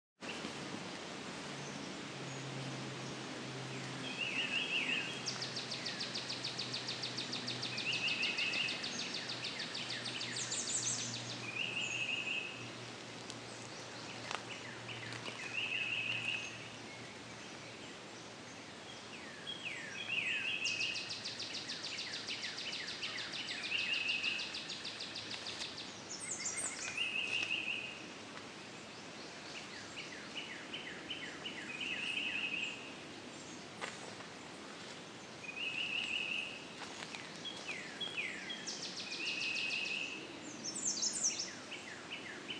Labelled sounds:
American Redstart (Setophaga ruticilla)
- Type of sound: song
- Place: Wappanocca (near Turrell), Crittenden County, Arkansas, United States
- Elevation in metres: 70
- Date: 2015-05-21 09:30
- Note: Heard in dense woods adjacent to open water. Never was able to locate the bird